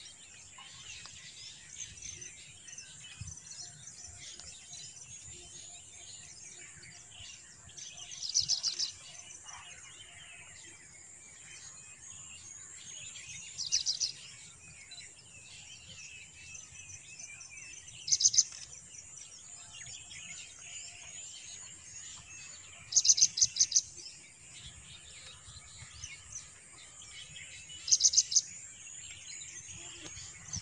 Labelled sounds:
Paddyfield Pipit (Anthus rufulus)